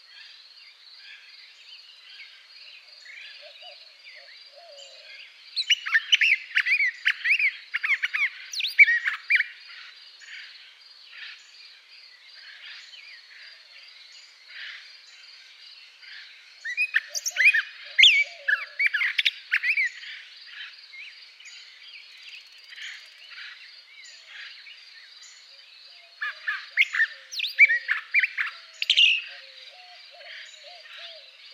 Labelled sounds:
Curve-billed Thrasher (Toxostoma curvirostre)
- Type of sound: song